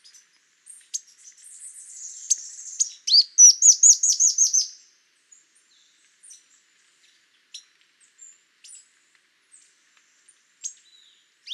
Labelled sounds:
Sooty-capped Bush Tanager (Chlorospingus pileatus)